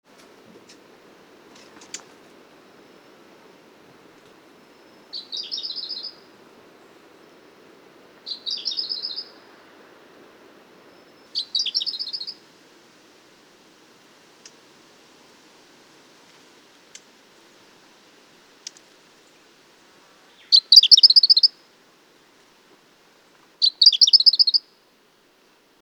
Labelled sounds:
Pink Robin (Petroica rodinogaster)
- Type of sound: call, song
- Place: Derwent Bridge, Walls of Jerusalem NP Tas, Australia
- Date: 2012-01-05 12:17
- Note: Adult male. Same bird as XC98369